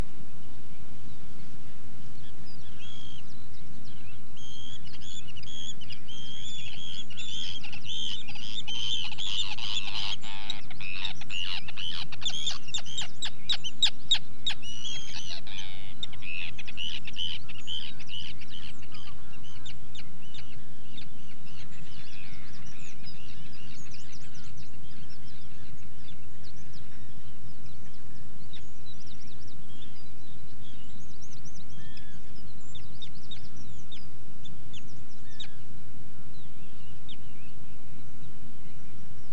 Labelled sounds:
Arctic Tern (Sterna paradisaea)
- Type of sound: flight call
- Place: Carne, Wexford, County Wexford, Ireland
- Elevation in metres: 0
- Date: 2022-07-09 07:30